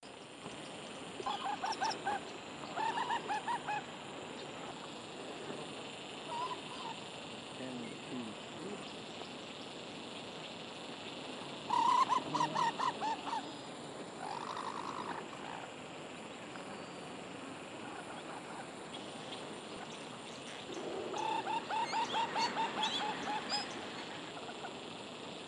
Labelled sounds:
African Jacana (Actophilornis africanus)
- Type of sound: call
- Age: adult
- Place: Cheringoma, Sofala, Mozambique
- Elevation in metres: 50
- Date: 2019-12-15 16:00
- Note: Jacanas seen and heard calling while running around on water lily leaves on a large pan in summer